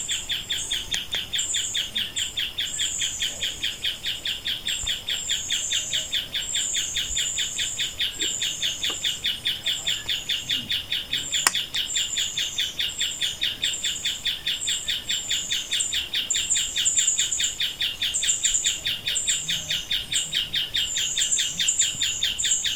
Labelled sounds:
Magdalena Tapaculo (Scytalopus rodriguezi)
- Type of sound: song